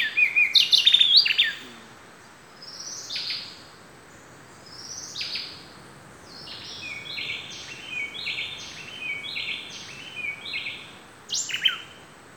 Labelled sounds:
Bay Wren (Cantorchilus nigricapillus)
- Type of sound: song